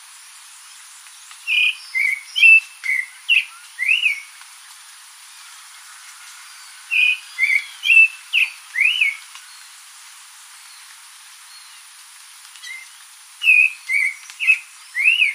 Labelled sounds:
Creamy-bellied Thrush (Turdus amaurochalinus)
- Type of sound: song
- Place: Reserva Ecológica de Guapi Açu (REGUA), RJ, Brazil
- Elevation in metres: 30
- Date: 2015-10-31 15:00